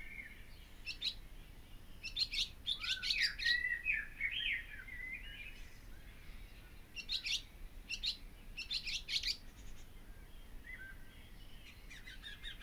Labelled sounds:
Barn Swallow (Hirundo rustica)
- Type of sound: song